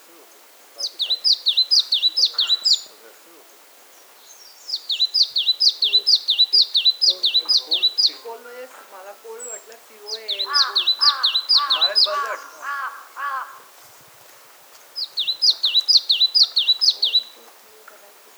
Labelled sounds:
Coal Tit (Periparus ater)
- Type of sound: song
- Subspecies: melanolophus
- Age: adult
- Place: Almora (near Saur), Kumaon Division, Uttarakhand, India
- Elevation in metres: 2300
- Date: 2023-02-15 08:30